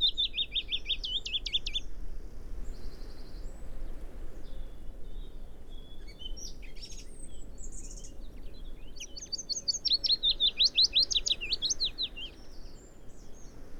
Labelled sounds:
Willow Warbler (Phylloscopus trochilus)
- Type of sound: song